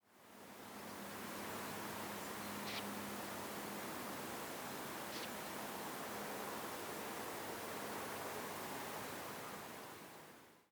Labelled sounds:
Common Snipe (Gallinago gallinago)
- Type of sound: call, flight call
- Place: Gemeinde Koblach (near Koblach), Feldkirch, Vorarlberg, Austria
- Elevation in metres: 420
- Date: 2022-08-26 08:30